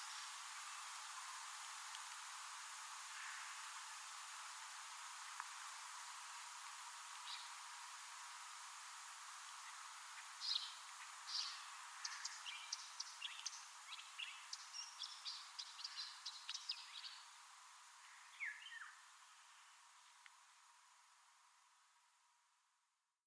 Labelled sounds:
Marsh Warbler (Acrocephalus palustris)
- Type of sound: song